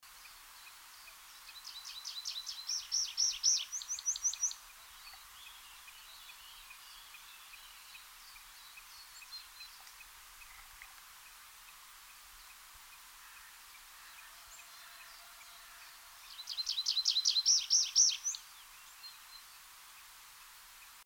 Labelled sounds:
Tree Pipit (Anthus trivialis)
- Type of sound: song
- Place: Garmisch-Partenkirchen (near Murnau), Oberbayern, Bayern, Germany
- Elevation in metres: 600
- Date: 2017-05-23 08:00